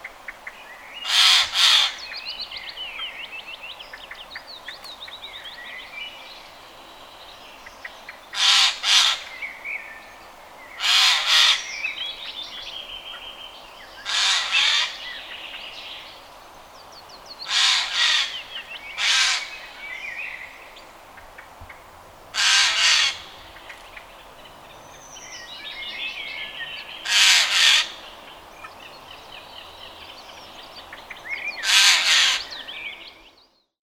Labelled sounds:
Eurasian Jay (Garrulus glandarius)
- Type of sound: call